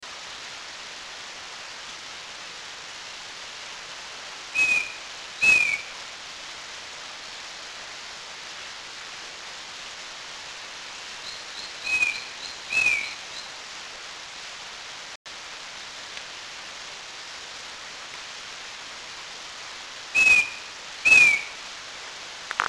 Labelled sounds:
Chestnut-backed Antbird (Poliocrania exsul)
- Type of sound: call
- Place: La Mesa, Cocle Province, Panama
- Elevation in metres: 800
- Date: 2012-10-19
- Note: bird calling close to road in cloud forest